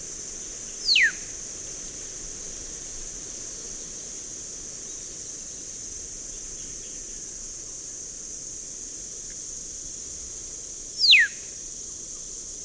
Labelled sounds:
Van Dam's Vanga (Xenopirostris damii)
- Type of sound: call
- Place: Ankarafantsika Nature Reserve, plateau, Madagascar
- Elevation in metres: 150
- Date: 2017-11-15 10:30